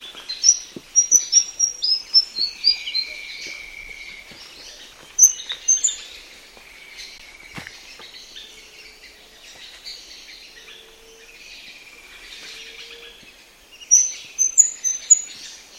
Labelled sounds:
Arafura Fantail (Rhipidura dryas)
- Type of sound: song
- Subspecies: elegantula
- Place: Damar Island, Southwest Maluku, Indonesia
- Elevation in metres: 320
- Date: 2014-10-16 08:00